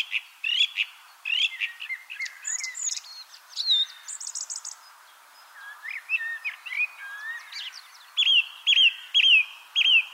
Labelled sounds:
Song Thrush (Turdus philomelos)
- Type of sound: song